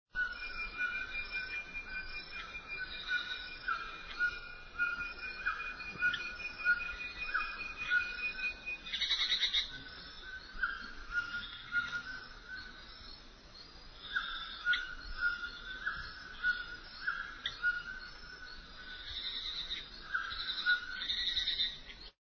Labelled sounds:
White-throated Toucan (Ramphastos tucanus)
- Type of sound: call
- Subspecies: cuvieri
- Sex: female, male
- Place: Santa Cruz, Hotel Fauna y Flora, Buena Vista, Santa Cruz, Bolivia
- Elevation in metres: 380
- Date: 1998-10-08 17:00
- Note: Calls of a distant perched toucan of unknown sex. Near the limits of Parque Nacional Amboró